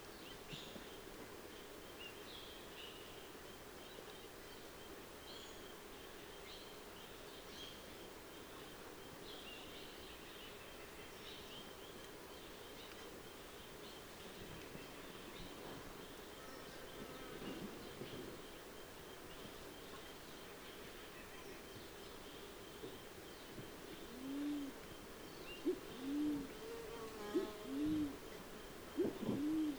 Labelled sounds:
Band-tailed Pigeon (Patagioenas fasciata)
- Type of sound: song